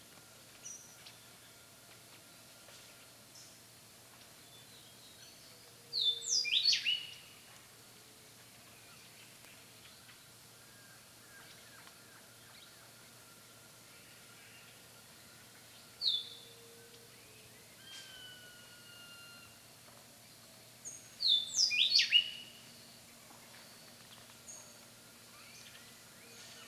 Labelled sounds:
Happy Wren (Pheugopedius felix)
- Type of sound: song